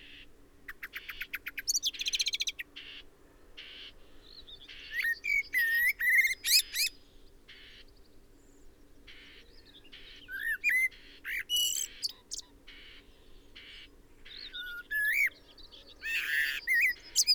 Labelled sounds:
Common Blackbird (Turdus merula)